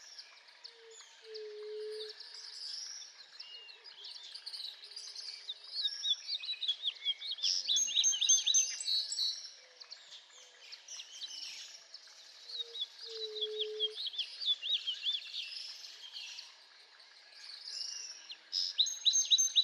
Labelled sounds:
Song Sparrow (Melospiza melodia)
- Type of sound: song